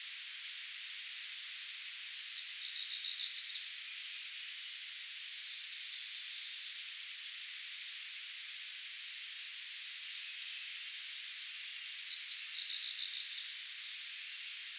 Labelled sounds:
Townsend's Warbler (Setophaga townsendi)
- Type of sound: song
- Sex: male
- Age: adult
- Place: Bear Springs, Wasco County, Oregon, United States
- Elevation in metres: 950
- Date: 2020-06-11 11:50